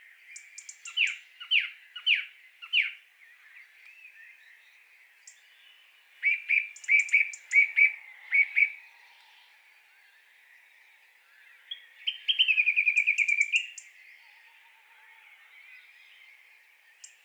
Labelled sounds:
Song Thrush (Turdus philomelos)
- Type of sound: song